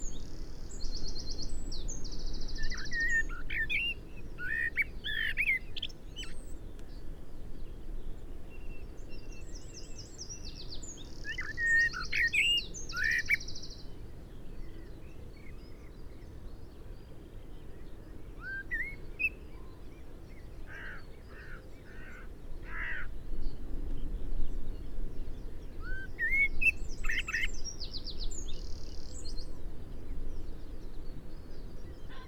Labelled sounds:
Common Blackbird (Turdus merula)
- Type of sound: song
- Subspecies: merula
- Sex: male
- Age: adult
- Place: Ryedale District, (near Helperthorpe), North Yorkshire, England, United Kingdom
- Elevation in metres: 90
- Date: 2020-04-21 07:01